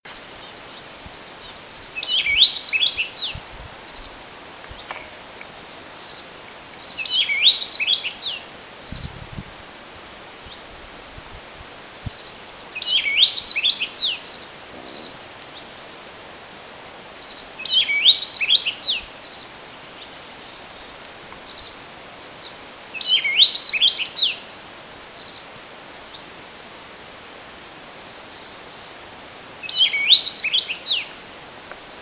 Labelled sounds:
Rustic Bunting (Emberiza rustica)
- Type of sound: song
- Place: Gällerån, Östersund, Jämtlands län, Sweden
- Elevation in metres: 300
- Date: 2015-05-16 09:30